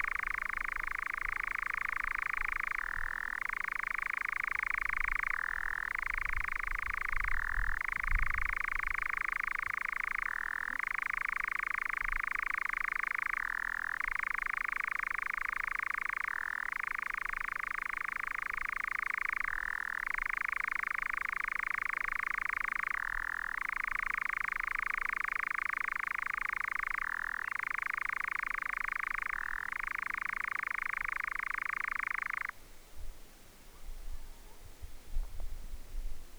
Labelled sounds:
European Nightjar (Caprimulgus europaeus)
- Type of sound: song